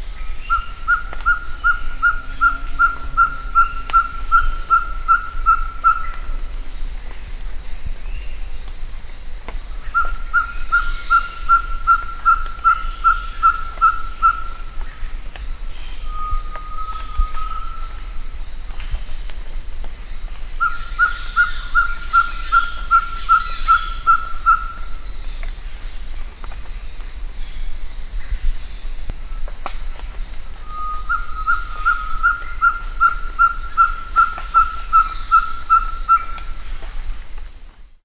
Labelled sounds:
Ferruginous Pygmy Owl (Glaucidium brasilianum)
- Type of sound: song